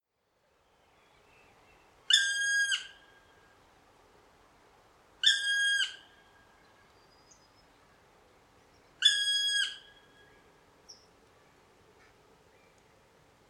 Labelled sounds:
Black Woodpecker (Dryocopus martius)
- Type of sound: call, flight call
- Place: Älgnäs, Skellefteå Municipality, Västerbottens län, Sweden
- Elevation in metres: 20
- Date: 2020-05-13 18:00